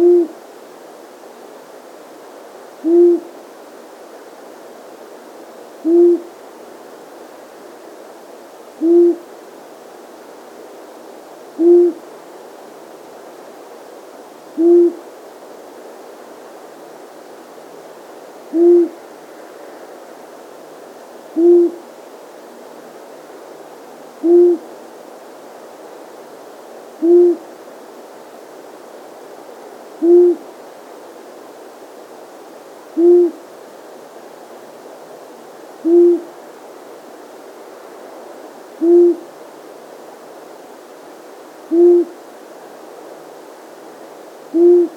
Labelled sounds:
Long-eared Owl (Asio otus)
- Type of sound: song